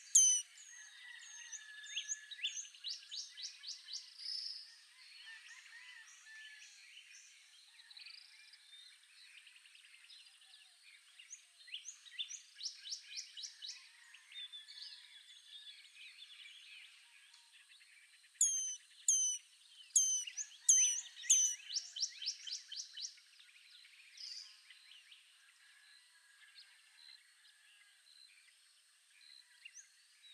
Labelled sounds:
Violet-crowned Hummingbird (Leucolia violiceps)
- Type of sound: song